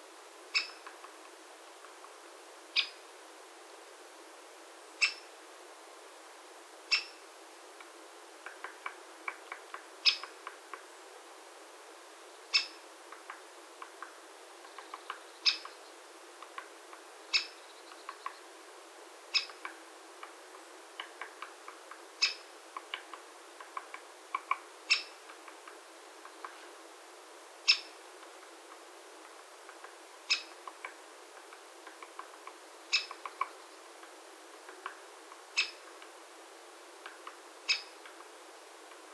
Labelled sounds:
Great Spotted Woodpecker (Dendrocopos major)